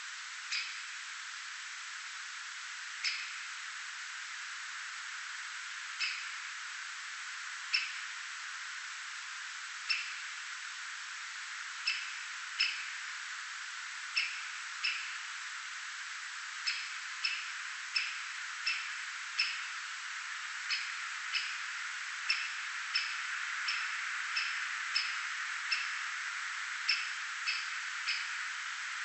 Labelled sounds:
Great Spotted Woodpecker (Dendrocopos major)
- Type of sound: call